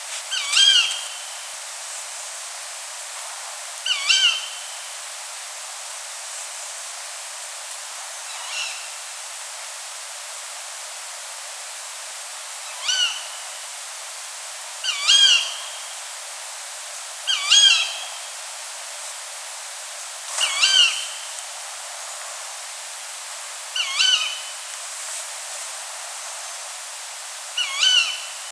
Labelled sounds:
Tawny Owl (Strix aluco)
- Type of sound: call
- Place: Frohnau, Berlin, north-eastern part, Germany
- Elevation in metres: 50
- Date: 2023-09-14 04:00
- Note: 9 typical kiuwit-calls